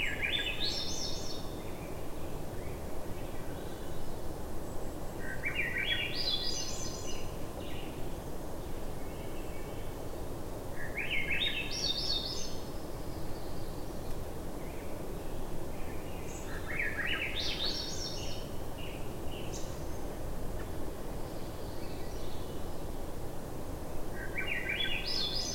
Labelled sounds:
Swainson's Thrush (Catharus ustulatus)
- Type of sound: song